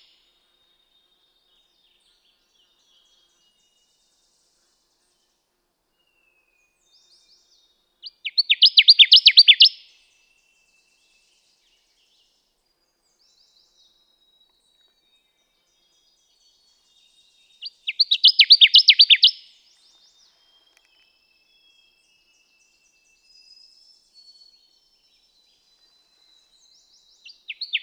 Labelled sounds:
Connecticut Warbler (Oporornis agilis)
- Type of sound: song